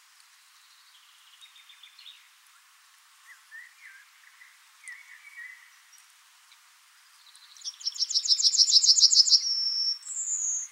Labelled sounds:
Yellowhammer (Emberiza citrinella)
- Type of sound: song